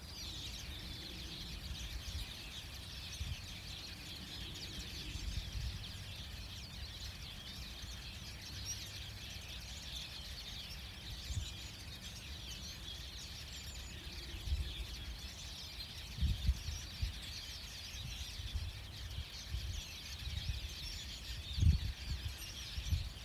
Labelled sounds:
Common Linnet (Linaria cannabina)
- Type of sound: call, flight call
- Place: Edith Weston, Rutland, England, United Kingdom
- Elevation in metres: 90
- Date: 2023-11-20 14:00
- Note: Calls from flock of 200+ birds around ash tree by seaside field